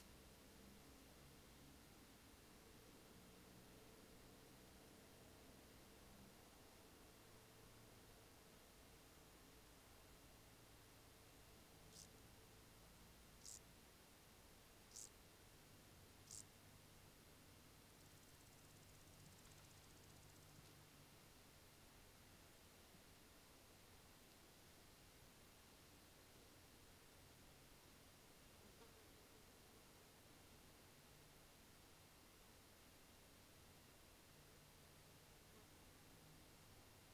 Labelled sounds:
Field Grasshopper (Chorthippus brunneus)